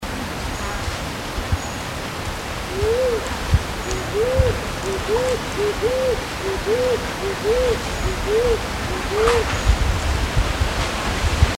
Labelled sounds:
White-headed Fruit Dove (Ptilinopus eugeniae)
- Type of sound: song
- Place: lower Baranaigasi Ridge, Makira, Solomon Islands
- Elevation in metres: 350
- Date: 2006-12-05 09:45
- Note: Not seen. Tape ref. B 221-223